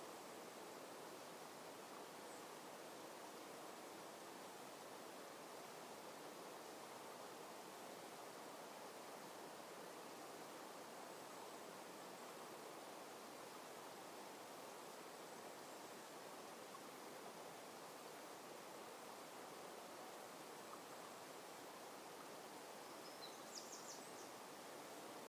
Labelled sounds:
Eurasian Wren (Troglodytes troglodytes)